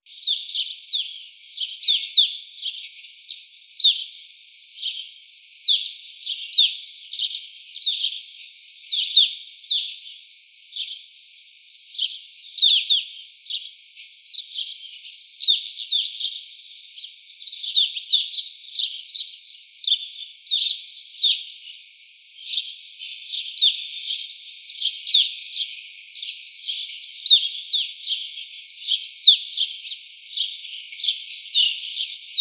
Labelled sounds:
Evening Grosbeak (Hesperiphona vespertina)
- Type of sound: call
- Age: adult
- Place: Myrtle Point, Coos County, Oregon, United States
- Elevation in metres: 30
- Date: 2021-04-29 10:19